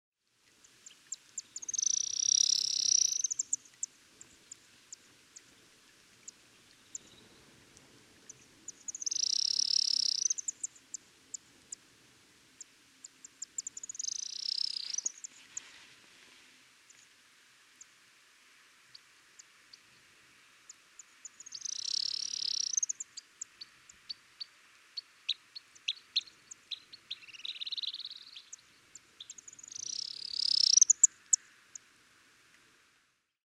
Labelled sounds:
Cream-winged Cinclodes (Cinclodes albiventris)
- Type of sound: song
- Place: Mountains east of Yavi, Jujuy, Argentina
- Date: 2013-10-17 09:00